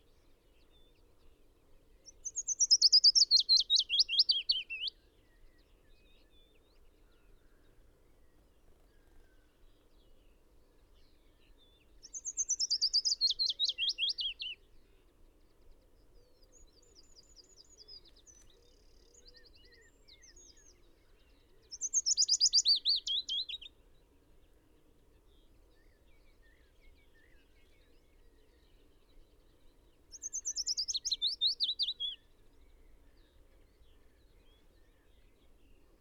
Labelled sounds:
Willow Warbler (Phylloscopus trochilus)
- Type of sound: song